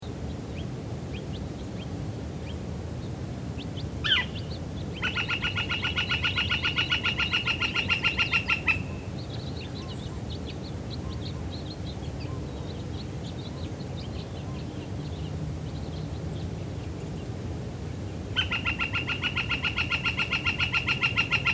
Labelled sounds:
Northern Flicker (Colaptes auratus)
- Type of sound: call
- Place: Juniper Campground, Mount Diablo SP, Contra Costa County, California, United States
- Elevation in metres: 900
- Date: 2020-02-28 06:30
- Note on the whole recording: Full early morning call session, given from about 30 ft. high in a dead pine. Loud plane noise was not edited out, as it mark a period where the NOFL did not call; the longest interval between calls for the session